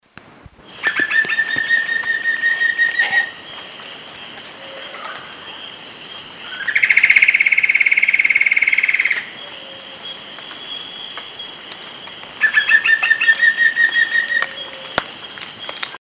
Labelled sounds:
Plumbeous Antbird (Myrmelastes hyperythrus)
- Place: Muyuna Lodge, Loreto, Peru
- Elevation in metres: 90
- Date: 2014-09-29 07:15
- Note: No additional data available